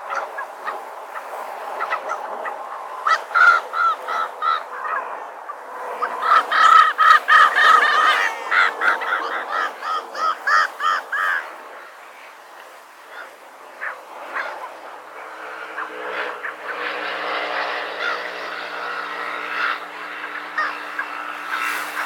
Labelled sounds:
Slender-billed Gull (Chroicocephalus genei)
- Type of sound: call